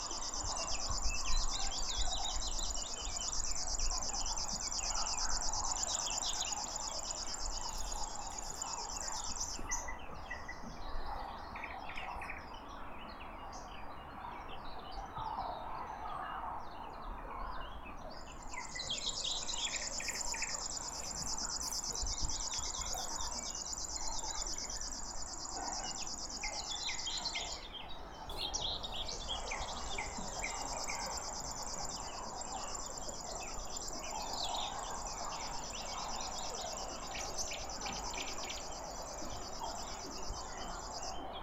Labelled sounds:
River Warbler (Locustella fluviatilis)
- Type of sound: song